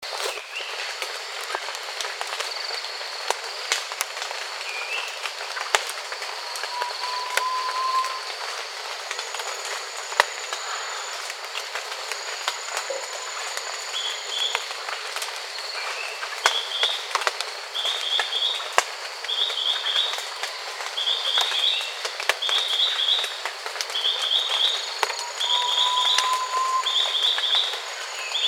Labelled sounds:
White-throated Tinamou (Tinamus guttatus)
- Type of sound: song
- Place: Porto de Moz, Para, Brazil
- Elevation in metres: 40
- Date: 2012-02-15 07:30